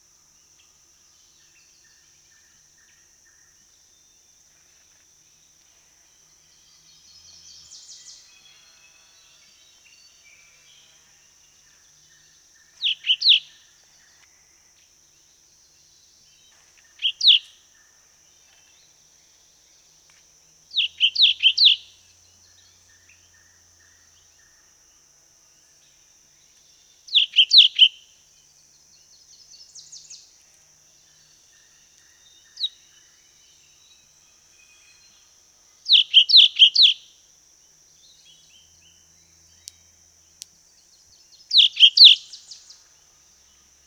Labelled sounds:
Olive Warbler (Peucedramus taeniatus)
- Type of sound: song